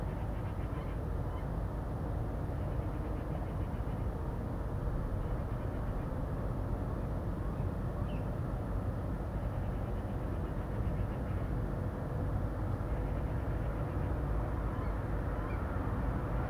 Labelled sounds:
Tawny Owl (Strix aluco)
- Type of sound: nocturnal flight call
- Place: Bodegraven, Bodegraven-Reeuwijk, Zuid-Holland, Netherlands
- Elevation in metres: 0
- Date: 2021-05-10 2:13